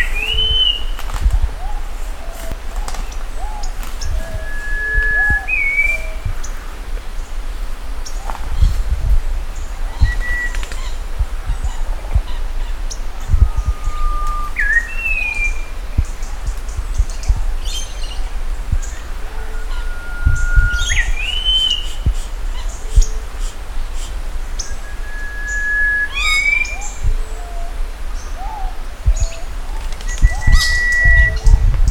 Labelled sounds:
Bougainville Bush Warbler (Horornis haddeni)
- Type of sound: song